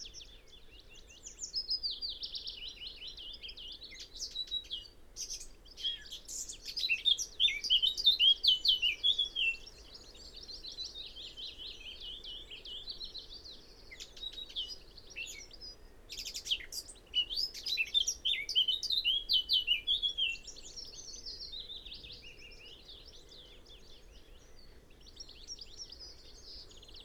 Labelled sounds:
Willow Warbler (Phylloscopus trochilus)
- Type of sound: song